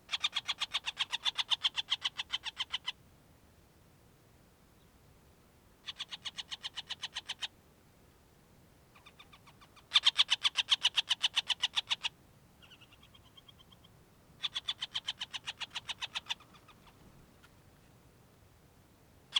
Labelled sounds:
Montagu's Harrier (Circus pygargus)